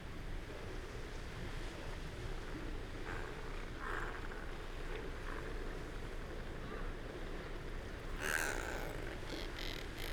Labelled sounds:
Razorbill (Alca torda)
- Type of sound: call